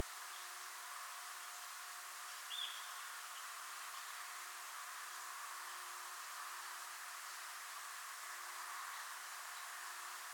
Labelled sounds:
Eurasian Oystercatcher (Haematopus ostralegus)
- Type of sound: flight call
- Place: Maarn, Utrechtse Heuvelrug, Utrecht, Netherlands
- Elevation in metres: 10
- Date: 2018-07-13 01:00
- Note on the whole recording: recorder runs all night to record passing migrants